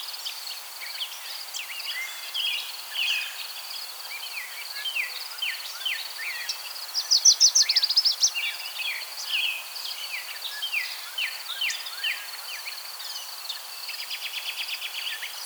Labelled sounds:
Wilson's Warbler (Cardellina pusilla)